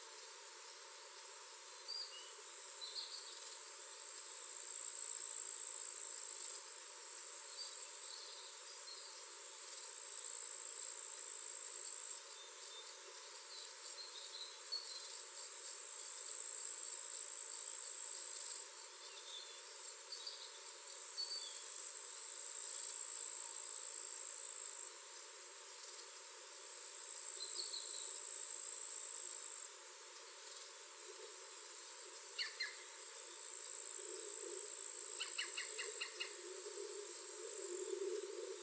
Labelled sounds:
European Robin (Erithacus rubecula)
- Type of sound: song